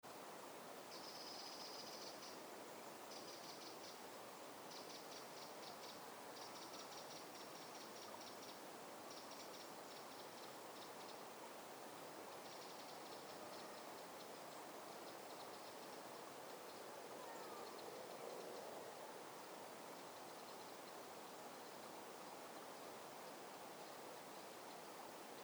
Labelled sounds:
Eurasian Wren (Troglodytes troglodytes)
- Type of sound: call
- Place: Bobingen / Schwettinger -in Bayern, Germany
- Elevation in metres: 516
- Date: 2018-11-10